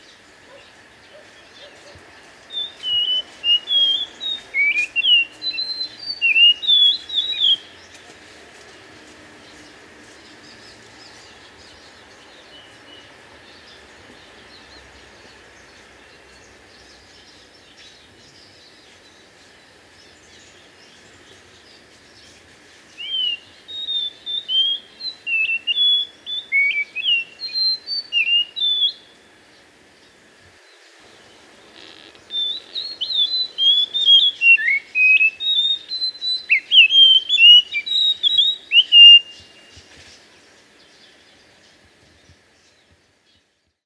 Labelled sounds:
Blue Whistling Thrush (Myophonus caeruleus)
- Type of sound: song